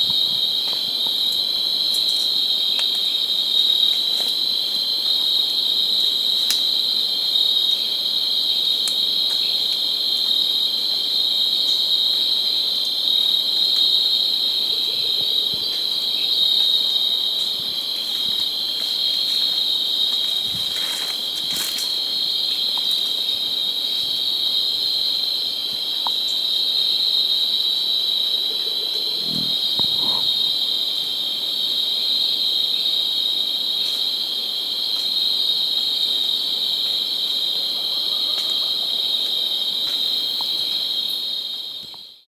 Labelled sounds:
Band-bellied Owl (Pulsatrix melanota)